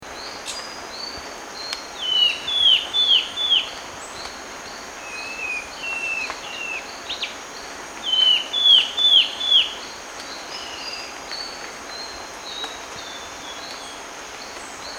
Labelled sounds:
Slate-colored Antbird (Myrmelastes schistaceus)
- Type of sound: song
- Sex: male
- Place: Mâncio Lima, State of Acre, Brazil
- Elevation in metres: 360
- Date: 2019-05-13 07:00